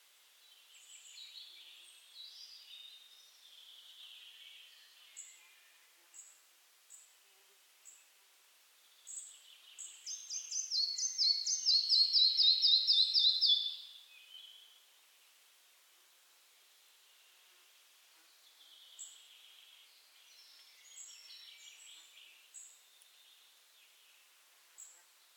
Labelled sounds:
Red-breasted Flycatcher (Ficedula parva)
- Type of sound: song